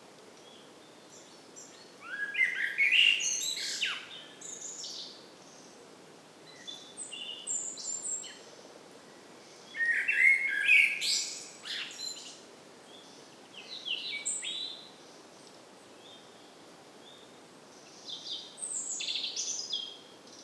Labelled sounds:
Common Blackbird (Turdus merula)
- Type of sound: song